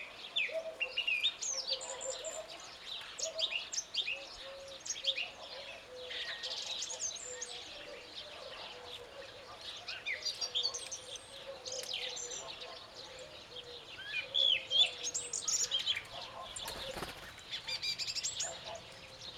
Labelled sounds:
Song Thrush (Turdus philomelos)
- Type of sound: song